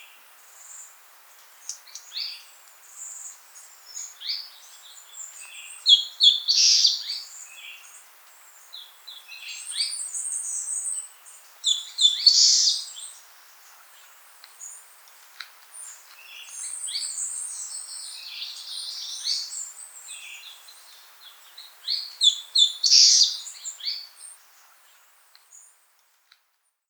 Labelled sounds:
Streak-headed Antbird (Drymophila striaticeps)
- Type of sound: song